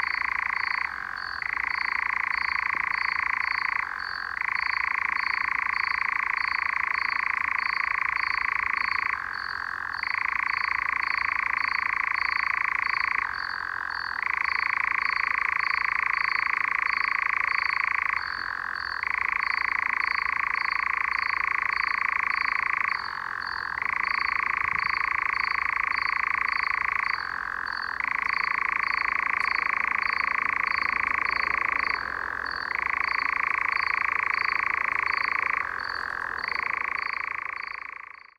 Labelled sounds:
European Nightjar (Caprimulgus europaeus)